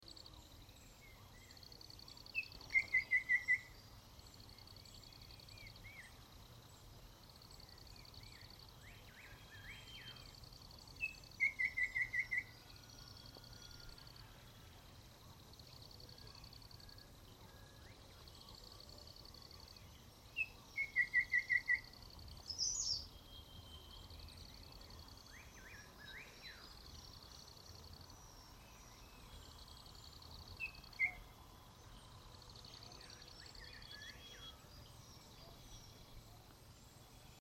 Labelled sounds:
Golden Babbler (Cyanoderma chrysaeum)
- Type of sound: call
- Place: Lava, Darjeeling, West Bengal, India
- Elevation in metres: 2100
- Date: 2016-05-21 07:35